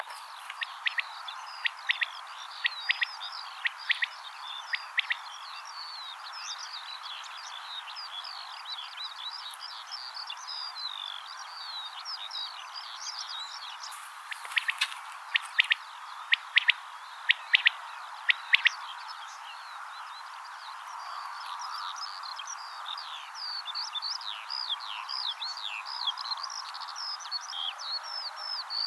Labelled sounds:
Common Quail (Coturnix coturnix)
- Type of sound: song
- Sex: male
- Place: Shackleford, Surrey, England, United Kingdom
- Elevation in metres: 80
- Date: 2020-06-17 08:25